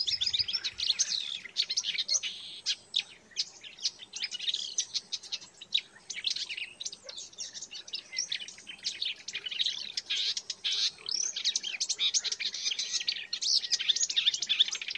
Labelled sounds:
Marsh Warbler (Acrocephalus palustris)